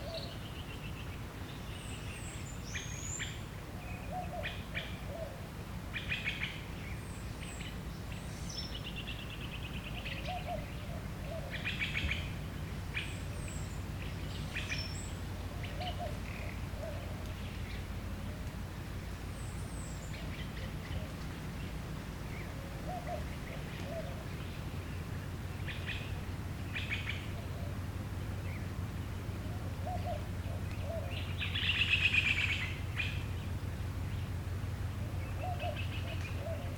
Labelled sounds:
Hispaniolan Woodpecker (Melanerpes striatus)
- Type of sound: song